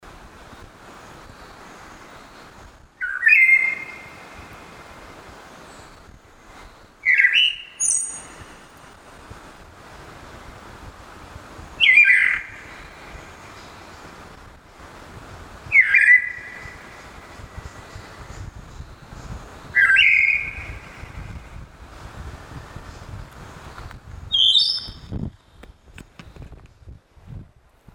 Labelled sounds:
Amami Thrush (Zoothera major)
- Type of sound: song
- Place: Mt Yuwan Junction, Amami, Japan
- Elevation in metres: 400
- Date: 2017-03-07 05:30